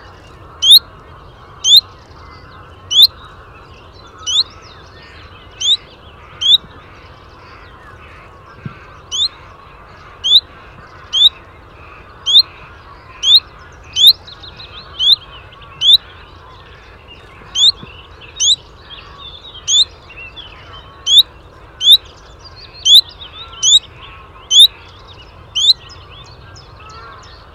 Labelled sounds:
Common Chiffchaff (Phylloscopus collybita)
- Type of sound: call